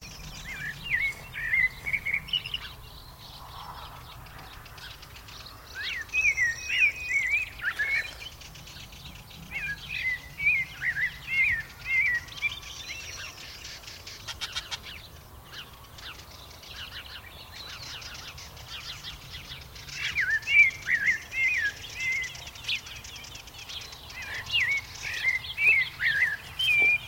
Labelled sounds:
Common Blackbird (Turdus merula)
- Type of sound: song
- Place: Sidi Yahya, Morocco
- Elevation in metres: 400
- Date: 2012-04-26 06:00